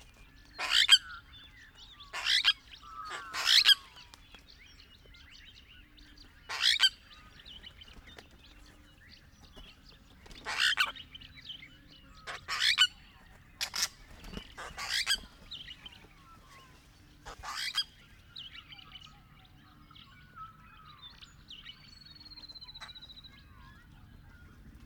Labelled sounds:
Apostlebird (Struthidea cinerea)
- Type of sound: call